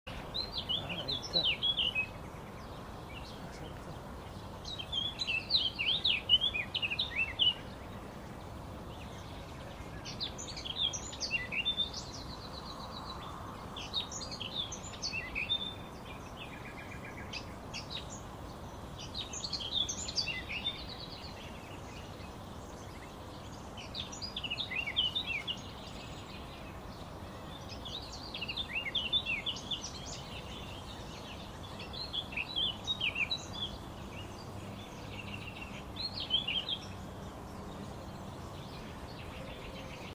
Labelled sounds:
Eurasian Blackcap (Sylvia atricapilla)
- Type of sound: song
- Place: parque del alamillo, sevilla, andalucía, Spain
- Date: 2015-05-13